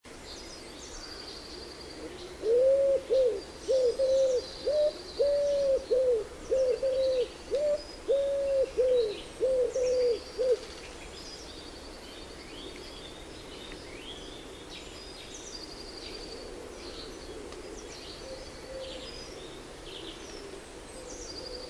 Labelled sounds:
Common Wood Pigeon (Columba palumbus)
- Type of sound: song
- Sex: male
- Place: Warszawa (near Warsaw), Warszawa, Masovian Voivodeship, Poland
- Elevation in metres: 80
- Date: 2013-04-17 19:00